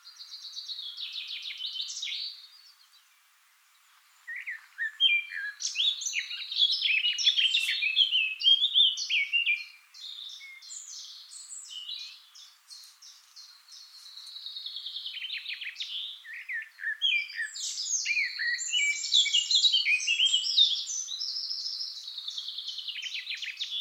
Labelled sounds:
Eurasian Blackcap (Sylvia atricapilla)